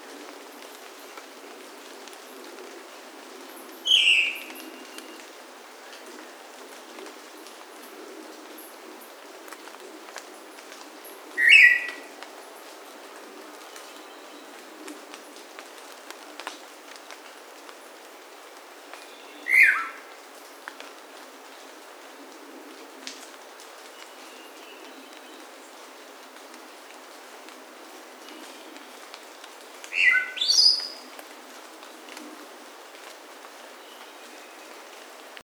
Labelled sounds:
Amami Thrush (Zoothera major)
- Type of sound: song